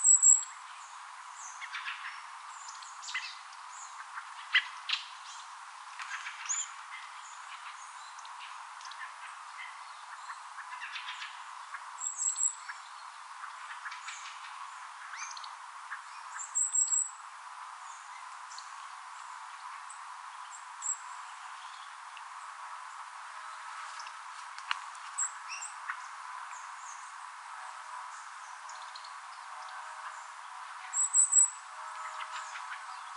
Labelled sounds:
Fieldfare (Turdus pilaris)